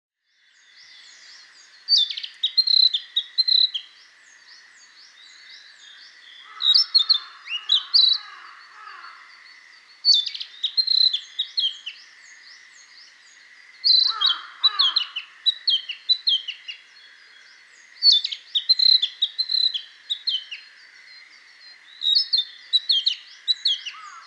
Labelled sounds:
Blue-and-white Flycatcher (Cyanoptila cyanomelana)
- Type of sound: song
- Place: Karuizawa forest, Nagano Prefecture, Japan
- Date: 2015-05-18 5:30